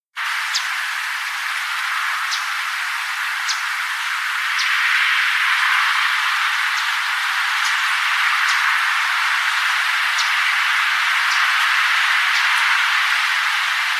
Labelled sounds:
American Yellow Warbler (Setophaga aestiva)
- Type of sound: call
- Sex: male
- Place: Mesquite Wash at Hwy. 87, Maricopa County, Arizona, United States
- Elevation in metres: 650
- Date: 2015-11-29 08:30
- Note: Same individual as XC292932. Amplification, low and high pass filters used in Audacity